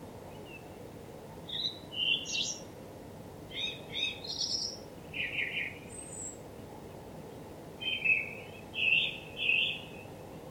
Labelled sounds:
Song Thrush (Turdus philomelos)
- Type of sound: song